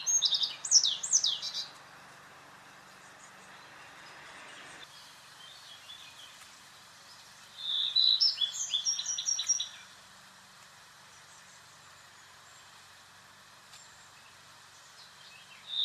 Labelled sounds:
Common Redstart (Phoenicurus phoenicurus)
- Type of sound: song